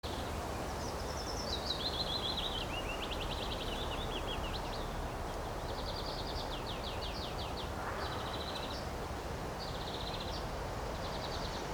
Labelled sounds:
Willow Warbler (Phylloscopus trochilus)
- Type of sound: song
- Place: Viktoriya, gorod Cheboksary, Chuvashia, Russian Federation
- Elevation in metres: 120
- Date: 2020-05-20 16:00